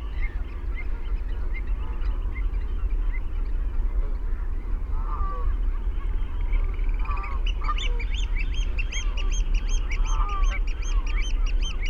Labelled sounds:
Canada Goose (Branta canadensis)
- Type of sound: call